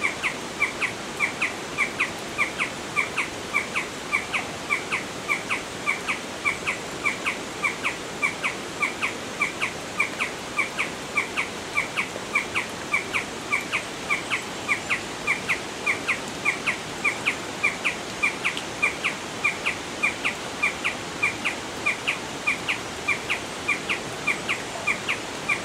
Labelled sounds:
Long-tailed Tapaculo (Scytalopus micropterus)